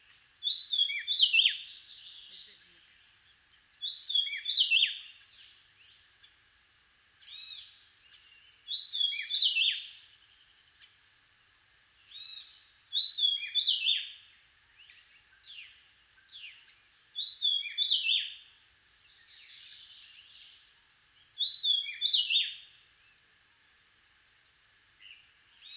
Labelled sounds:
Spot-breasted Wren (Pheugopedius maculipectus)
- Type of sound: song
- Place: Boca del Río, Boca del Río, Veracruz, Mexico
- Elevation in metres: 0
- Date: 2023-07-14 07:37